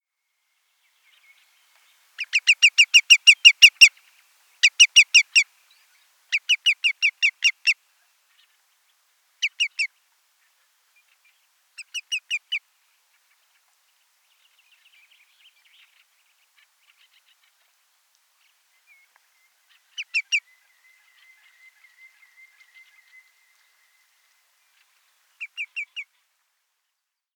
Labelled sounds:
Common Greenshank (Tringa nebularia)
- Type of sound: flight call
- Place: Levanger, Nord-Trøndelag, Norway
- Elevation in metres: 280
- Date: 2015-05-17 12:00